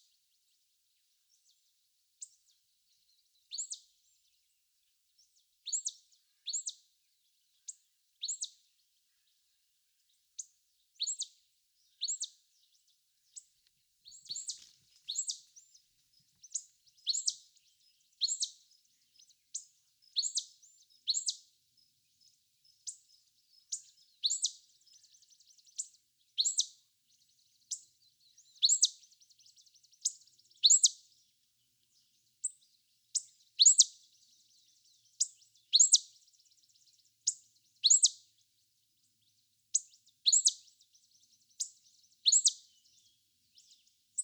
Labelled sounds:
Bridled Sparrow (Peucaea mystacalis)
- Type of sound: song